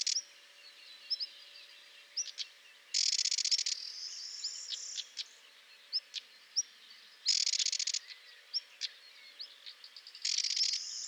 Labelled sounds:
Spectacled Warbler (Curruca conspicillata)